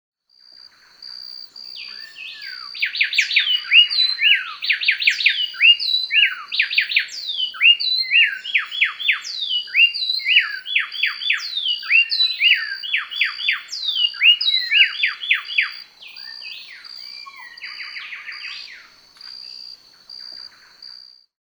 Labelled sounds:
Coraya Wren (Pheugopedius coraya)
- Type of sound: song
- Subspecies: griseipectus
- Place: Ecuador Wildsumaco, 5km NW Guagua Sumaco, Napo, Ecuador
- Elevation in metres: 1450
- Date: 2011-03-01 15:10